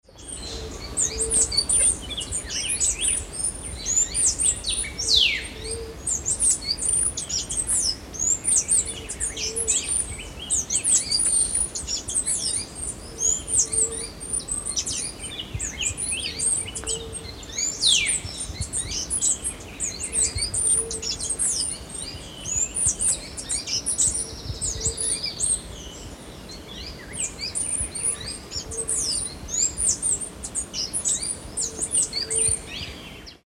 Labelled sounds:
White-browed Brushfinch (Arremon torquatus)
- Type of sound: song
- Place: Jujuy: 4 km WNW monolith in PN Calilegua, Argentina
- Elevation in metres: 1500
- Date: 2000-02-04 08:00
- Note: Tape ref. A 175-182